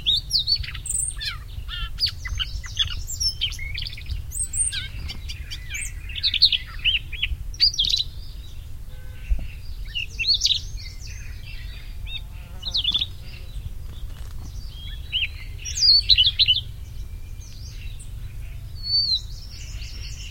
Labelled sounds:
Siberian Rubythroat (Calliope calliope)
- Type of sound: song